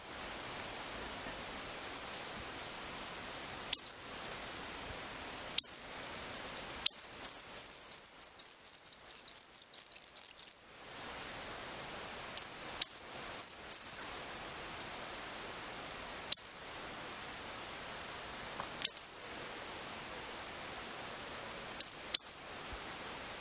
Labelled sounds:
White-rimmed Warbler (Myiothlypis leucoblephara)
- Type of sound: call, song
- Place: Campo Mourão, Paraná, Brazil
- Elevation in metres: 650
- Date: 2016-05-08 07:00